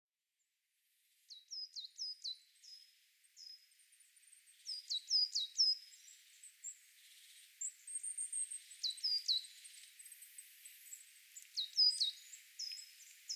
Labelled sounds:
Coal Tit (Periparus ater)
- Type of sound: song
- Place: Renkum, Renkum, Gelderland, Netherlands
- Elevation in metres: 30
- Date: 2021-01-03 11:26
- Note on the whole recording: Filtering: highpass Habitat: dry mixed forest, group of Spruce trees